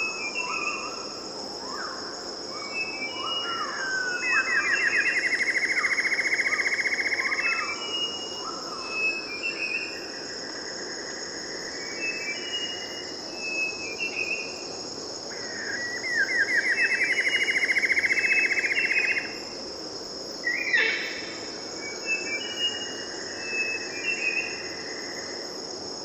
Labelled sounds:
Common Paradise Kingfisher (Tanysiptera galatea)
- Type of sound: song